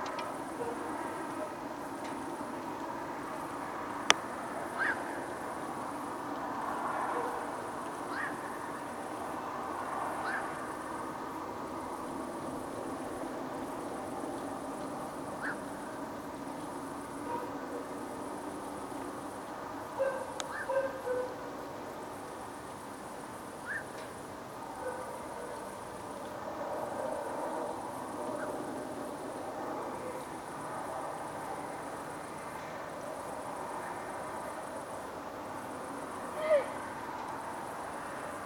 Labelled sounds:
Black-crowned Night Heron (Nycticorax nycticorax)
- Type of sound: nocturnal flight call